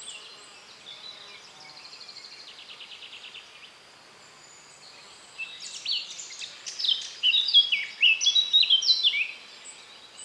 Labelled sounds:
Eurasian Blackcap (Sylvia atricapilla)
- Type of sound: song